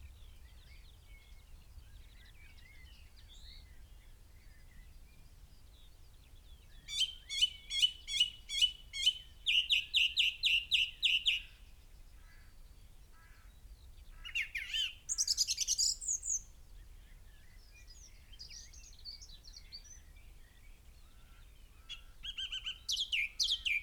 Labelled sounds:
Song Thrush (Turdus philomelos)
- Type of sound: song